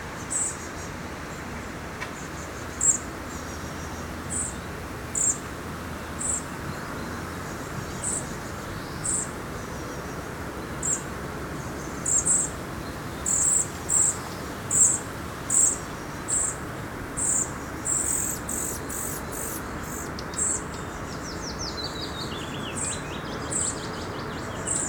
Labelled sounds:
Spotted Flycatcher (Muscicapa striata)
- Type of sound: begging call